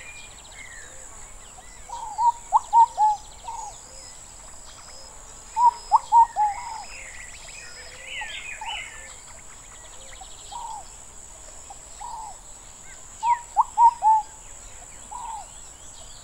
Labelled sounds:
Ruddy Pigeon (Patagioenas subvinacea)
- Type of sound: song